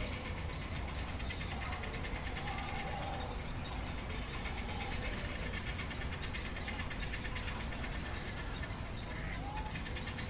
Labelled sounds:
Grey Heron (Ardea cinerea)